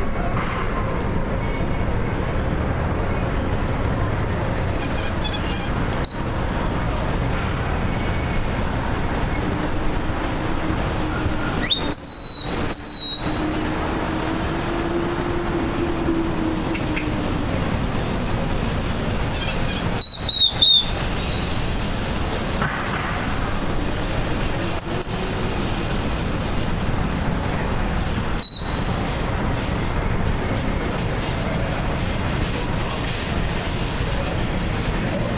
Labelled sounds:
Great-tailed Grackle (Quiscalus mexicanus)
- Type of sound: call